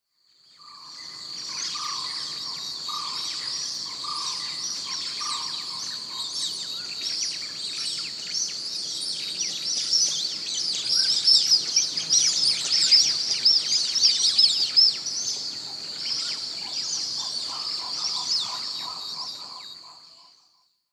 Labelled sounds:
Plumed Whistling Duck (Dendrocygna eytoni)
- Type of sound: flight call
- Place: Twelve Mile Lagoon, Lakefield National Park, Queensland, Australia
- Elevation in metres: 50
- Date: 2018-09-04 04:30
- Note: Small flock in flight